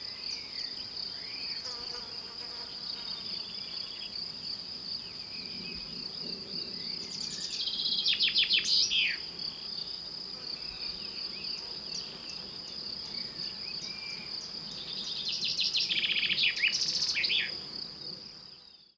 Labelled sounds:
Common Chaffinch (Fringilla coelebs)
- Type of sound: song